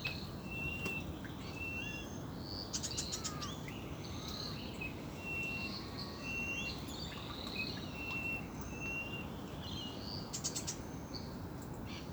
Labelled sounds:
Little Grassbird (Poodytes gramineus)